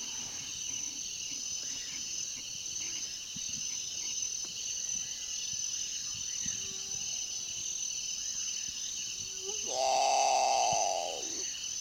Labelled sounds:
Great Potoo (Nyctibius grandis)